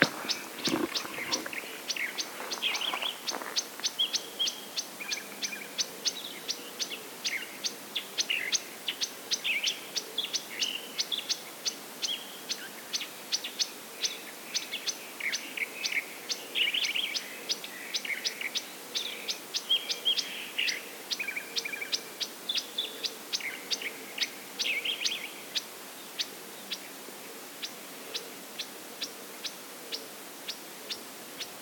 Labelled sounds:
Bewick's Wren (Thryomanes bewickii)
- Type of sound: call
- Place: Rubio Canyon, Altadena, San Gabriel Mountains, Los Angeles County, California, United States
- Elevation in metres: 550
- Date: 2020-01-10 06:38
- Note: Bewick's wren calls heard after I played a northern pygmy owl recording (no pygmy owl responded). A California thrasher is audible singing in the background. Habitat canyon bottom with canyon live oaks, California bay trees, and chaparral. Equipment: Sony PCM-M10 and a Sennheiser ME67